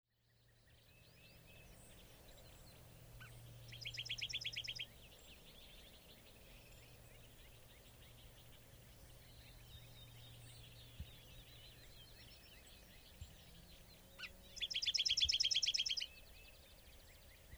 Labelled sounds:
Canyon Towhee (Melozone fusca)
- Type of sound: song
- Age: adult
- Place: Reimer's Ranch Park, Travis, Texas, United States
- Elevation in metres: 240
- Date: 2020-03-24 08:30